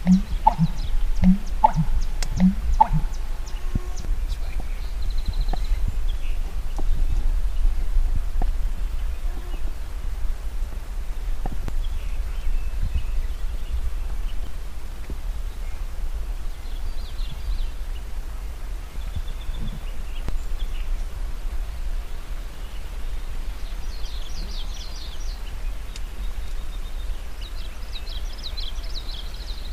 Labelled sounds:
American Bittern (Botaurus lentiginosus)
- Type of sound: song